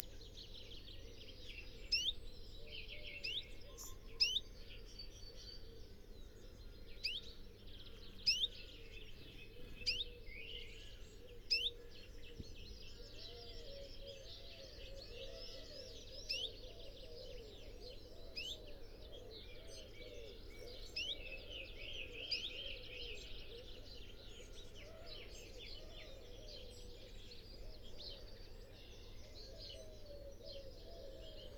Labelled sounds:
Common Chiffchaff (Phylloscopus collybita)
- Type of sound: call
- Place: Ryedale District (near Helperthorpe), North Yorkshire, England, United Kingdom
- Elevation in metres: 80
- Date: 2017-06-02 05:34